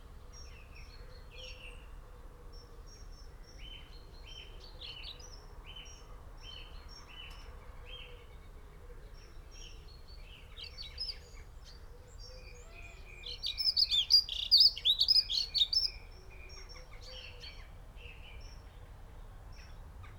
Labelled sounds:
Dunnock (Prunella modularis)